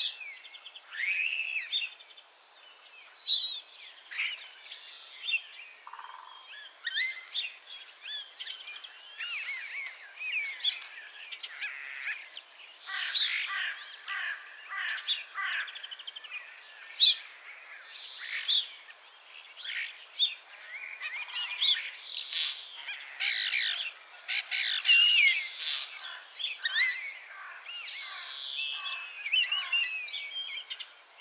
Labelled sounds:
Common Starling (Sturnus vulgaris)